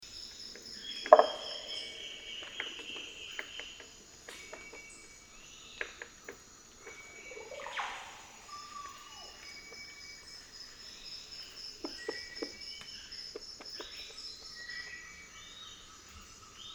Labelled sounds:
Red-necked Woodpecker (Campephilus rubricollis)
- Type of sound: drumming
- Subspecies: rubricollis
- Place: Jatun Sacha Biological Station, Napo, Ecuador
- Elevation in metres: 420
- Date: 2012-12-15 07:00
- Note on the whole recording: natural drum from a male bird two thirds of the way up a large tree in old second-growth forest